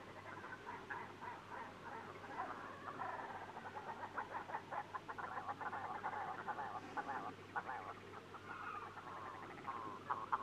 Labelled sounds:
Willow Ptarmigan (Lagopus lagopus)
- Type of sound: call, song
- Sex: male
- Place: Straumsbukta SNI, Norway
- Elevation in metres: 15
- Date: 2013-04-17 03:00
- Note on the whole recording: Displaying on snowcovered ground